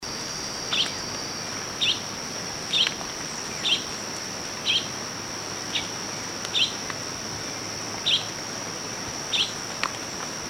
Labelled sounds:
Lemon-rumped Tanager (Ramphocelus icteronotus)
- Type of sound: call
- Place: El Oro: Reserva Buenaventura 9 km WNW Piñas, Ecuador
- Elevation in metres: 650
- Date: 2008-01-19 06:00